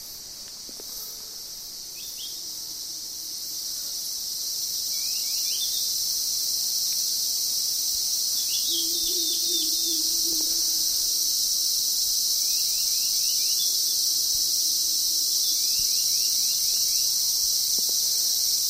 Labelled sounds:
Morotai White-eye (Zosterops dehaani)
- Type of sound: song
- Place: East Morotai, Morotai Island, North Maluku, Indonesia
- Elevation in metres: 600
- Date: 2014-07-01 17:00
- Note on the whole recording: After long playback of its own song. Same bird as XC194773. In logged forest